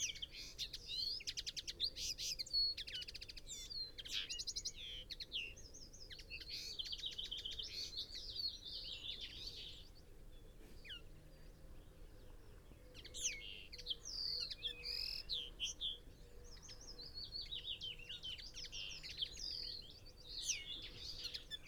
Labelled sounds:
Common Linnet (Linaria cannabina)
- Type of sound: song